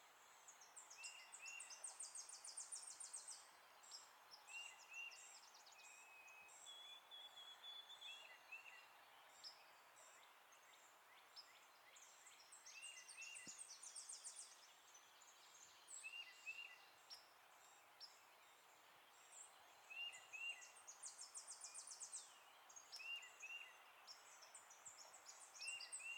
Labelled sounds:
Tennessee Warbler (Leiothlypis peregrina)
- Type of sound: song
- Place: Frick Park (near Pittsburgh), Allegheny County, Pennsylvania, United States
- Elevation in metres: 240
- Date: 2020-05-03 06:30